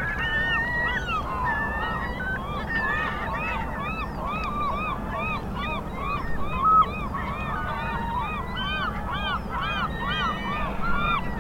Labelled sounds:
Glaucous-winged Gull (Larus glaucescens)
- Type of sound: call